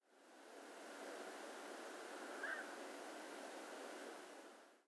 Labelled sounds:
Black-crowned Night Heron (Nycticorax nycticorax)
- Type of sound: flight call, nocturnal flight call
- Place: Tychy Hetmańska (near Tychy), Tychy, śląskie, Poland
- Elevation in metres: 260
- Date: 2020-07-08 00:15